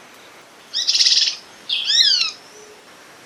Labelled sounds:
White-flanked Antwren (Myrmotherula axillaris)
- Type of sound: alarm call
- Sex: male
- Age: adult
- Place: Pontal da Barra, Maceió, Alagoas, Brazil
- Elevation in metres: 0
- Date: 2022-01-08 7:54